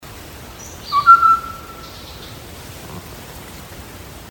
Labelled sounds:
Streak-breasted Scimitar Babbler (Pomatorhinus ruficollis)
- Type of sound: song
- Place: Trongsa, Trongsa, Bhutan
- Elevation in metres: 2500
- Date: 2019-03-22 07:00